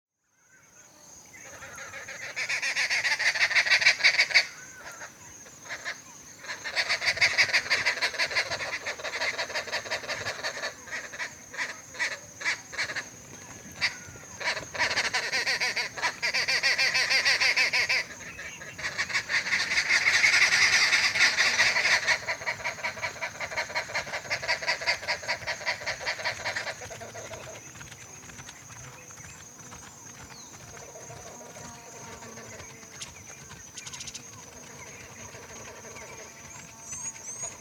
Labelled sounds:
Arrow-marked Babbler (Turdoides jardineii)
- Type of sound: call
- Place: Manyeleti Game Reserve, South Africa
- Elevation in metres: 360
- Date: 2023-08-30 17:00